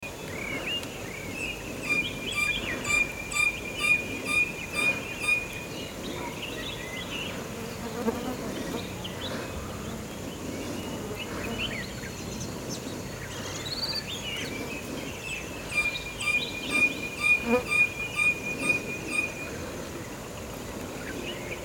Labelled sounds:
Painted Bush Quail (Perdicula erythrorhyncha)
- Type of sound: song
- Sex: male
- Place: Gureghar, Satara, Maharashtra, India
- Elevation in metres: 1300
- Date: 2019-07-23 17:55